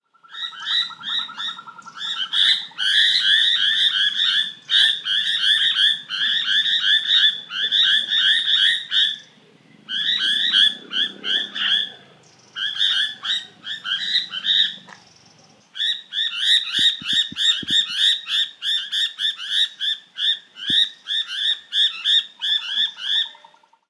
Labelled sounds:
Striated Laughingthrush (Grammatoptila striata)
- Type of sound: call
- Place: Sakyong, West Sikkim, Sikkim, India
- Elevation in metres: 1400
- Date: 2022-04-24 08:00